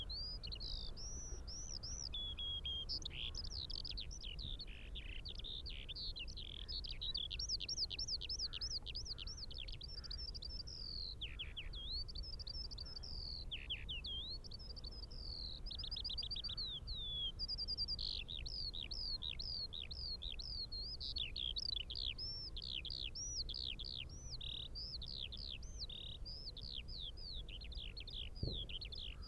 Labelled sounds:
Eurasian Skylark (Alauda arvensis)
- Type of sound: song
- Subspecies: arvensis
- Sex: male
- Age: adult
- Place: Ryedale District, (near West Lutton), North Yorkshire, England, United Kingdom
- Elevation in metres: 100
- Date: 2021-03-22 07:39